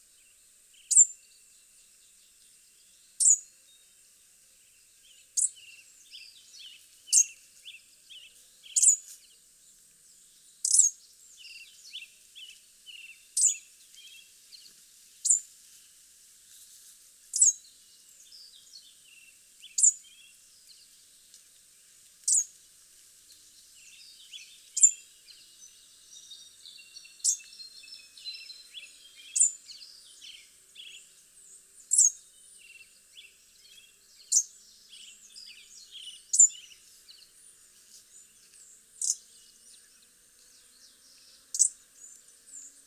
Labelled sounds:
Red Warbler (Cardellina rubra)
- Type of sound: call